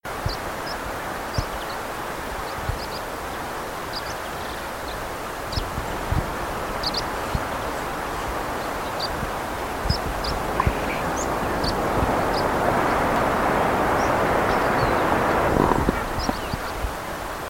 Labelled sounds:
Meadow Pipit (Anthus pratensis)
- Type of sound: call
- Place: Gedser, Kroghage, Denmark
- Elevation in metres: 3
- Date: 2017-11-05 07:40
- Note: Bird on migration. Filtering option 'high pass' used in Audacity. In addition, a volume increase applied